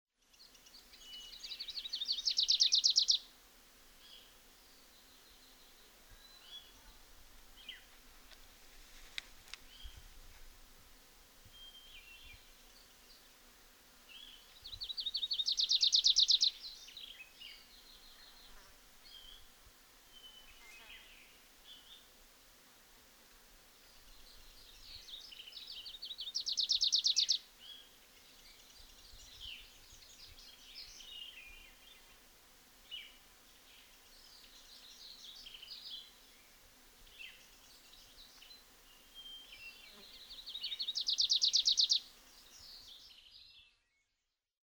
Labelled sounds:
Grace's Warbler (Setophaga graciae)
- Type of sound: song
- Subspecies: graciae
- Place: Morse Canyon, Chiricahua Mtns, Cochise County, Arizona, United States
- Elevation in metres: 2100
- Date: 2017-05-28 15:37
- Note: Mixed oak-conifer forest